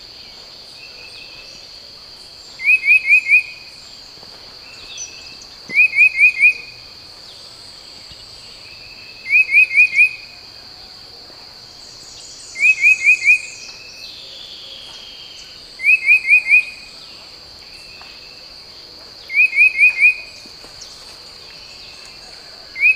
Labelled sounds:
Yellow-browed Shrike-Vireo (Vireolanius eximius)
- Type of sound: song